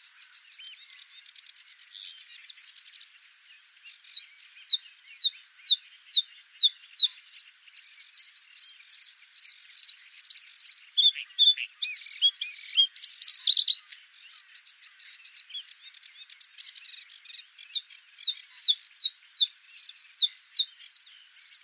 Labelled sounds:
Bluethroat (Luscinia svecica)
- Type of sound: song